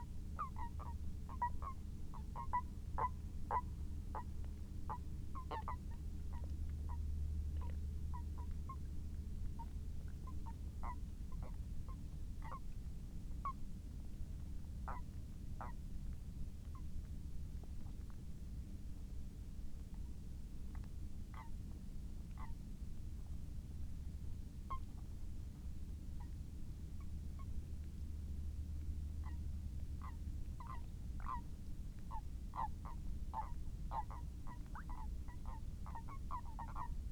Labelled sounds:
Common Toad (Bufo bufo)
- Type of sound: advertisement call